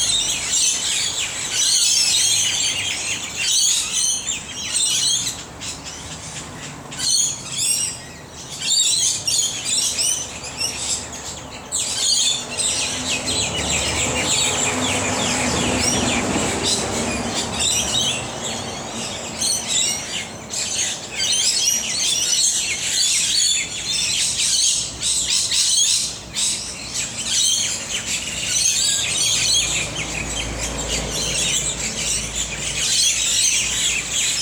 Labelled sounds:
Common Myna (Acridotheres tristis)